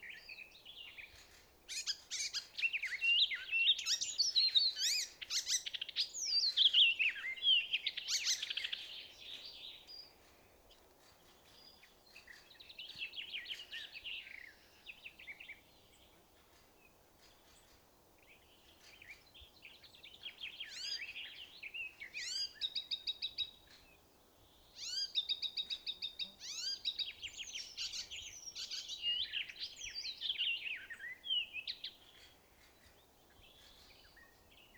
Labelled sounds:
Icterine Warbler (Hippolais icterina)
- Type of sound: song